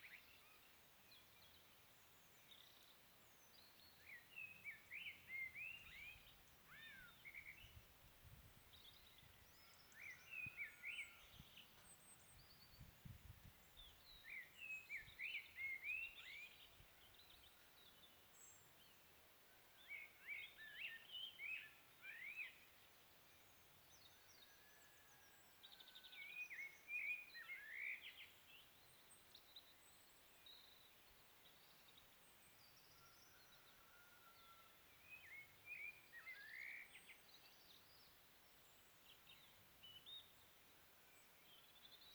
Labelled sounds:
Common Blackbird (Turdus merula)